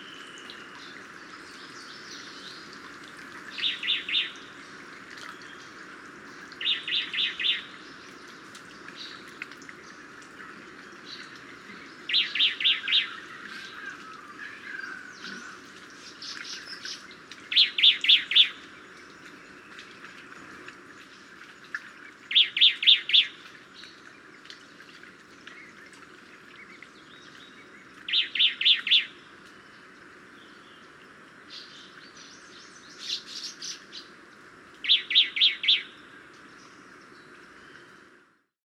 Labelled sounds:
Mangrove Vireo (Vireo pallens)
- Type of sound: song